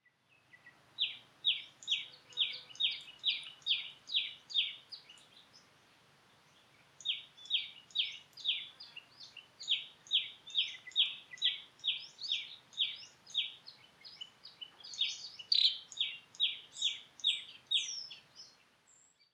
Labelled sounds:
Common Tailorbird (Orthotomus sutorius)
- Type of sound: song
- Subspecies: maculicollis
- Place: Nong Pen (north), Vientiane Prefecture, Laos
- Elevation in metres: 180
- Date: 2024-03-14 07:30